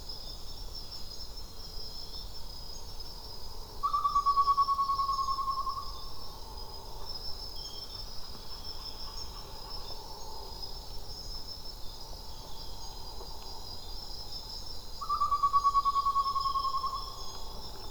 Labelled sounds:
Amazonian Pygmy Owl (Glaucidium hardyi)
- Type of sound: song